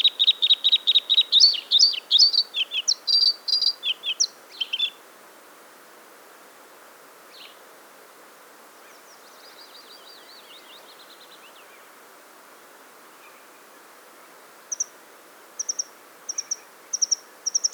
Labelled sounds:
Bluethroat (Luscinia svecica)
- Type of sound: song